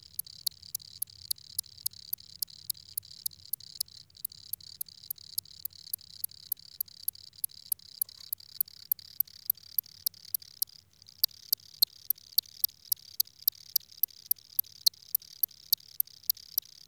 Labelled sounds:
Field Cricket (Gryllus campestris)
- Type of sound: courtship song